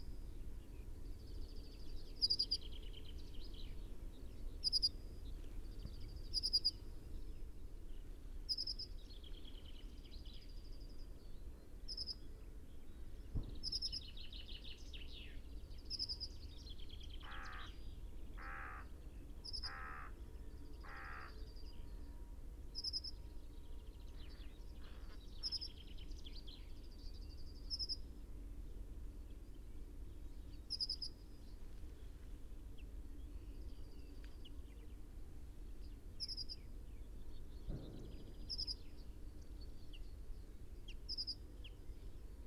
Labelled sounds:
Dunnock (Prunella modularis)
- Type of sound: call